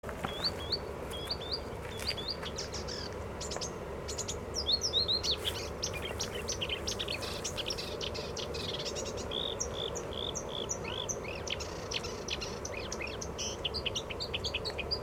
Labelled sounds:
Marsh Warbler (Acrocephalus palustris)
- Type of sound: song
- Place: Kozlovskiy Rayon, Chuvashia, Russian Federation
- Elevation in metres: 80
- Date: 2018-06-07 08:00